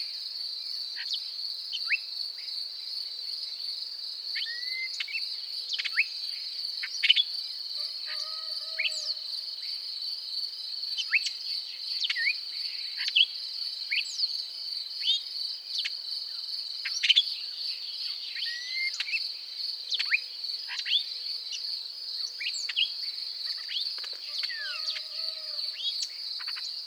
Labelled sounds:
Hooded Oriole (Icterus cucullatus)
- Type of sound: dawn song